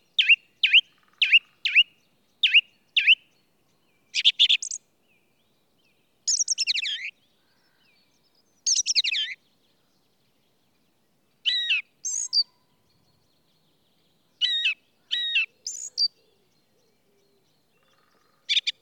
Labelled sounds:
Song Thrush (Turdus philomelos)
- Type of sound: song